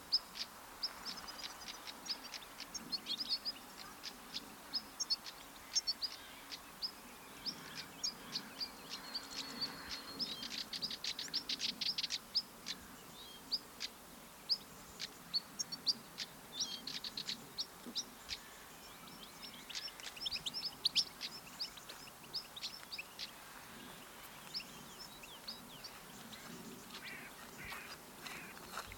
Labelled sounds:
European Stonechat (Saxicola rubicola)
- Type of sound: alarm call, call
- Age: adult
- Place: Arrondissement de Calvi (near Aregno), Haute-Corse, Corsica, France
- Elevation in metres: 40
- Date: 2022-10-10 11:15